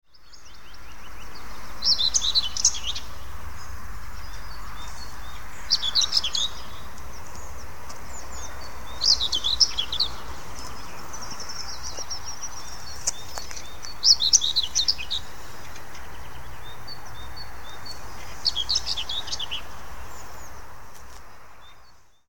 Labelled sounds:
Common Whitethroat (Curruca communis)
- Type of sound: song
- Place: Laajakallio, Kirkkonummi, Uusimaa, Finland
- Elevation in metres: 20
- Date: 2013-05-18 07:22